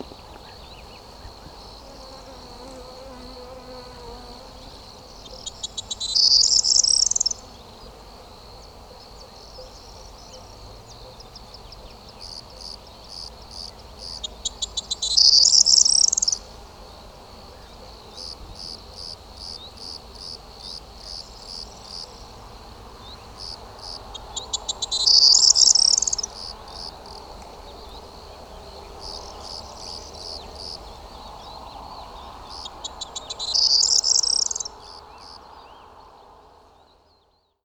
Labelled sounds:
Corn Bunting (Emberiza calandra)
- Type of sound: song